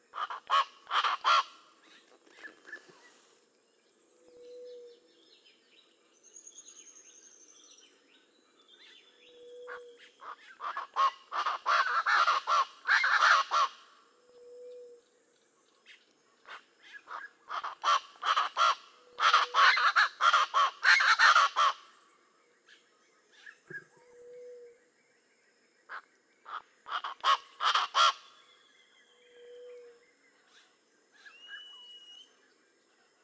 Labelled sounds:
Speckled Chachalaca (Ortalis guttata)